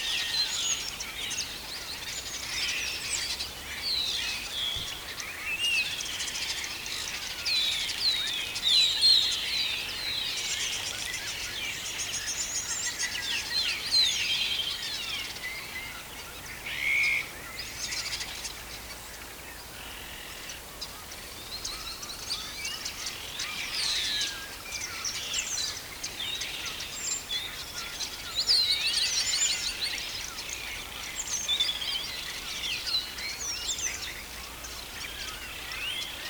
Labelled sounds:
Spotless Starling (Sturnus unicolor)